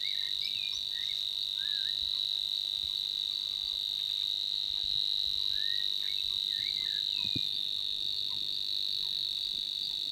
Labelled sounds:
Savi's Warbler (Locustella luscinioides)
- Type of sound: song